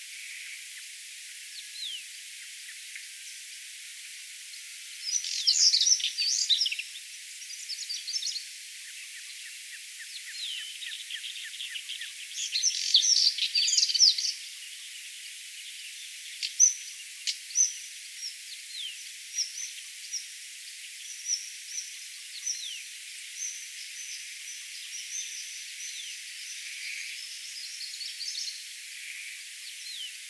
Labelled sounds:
Madagascar Stonechat (Saxicola sibilla)